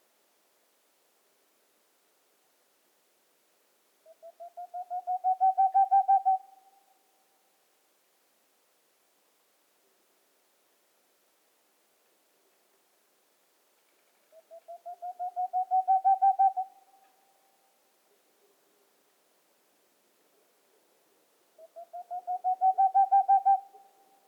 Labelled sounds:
Boreal Owl (Aegolius funereus)
- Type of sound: song